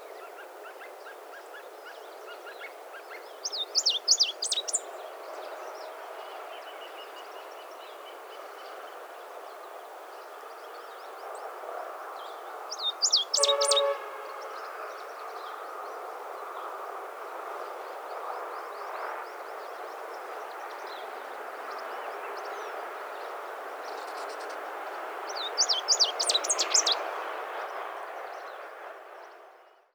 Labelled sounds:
Chestnut-throated Seedeater (Sporophila telasco)
- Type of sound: song